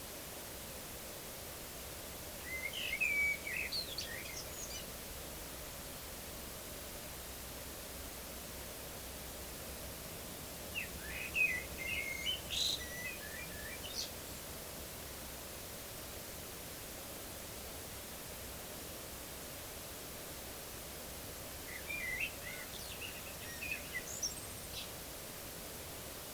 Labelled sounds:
Common Blackbird (Turdus merula)
- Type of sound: song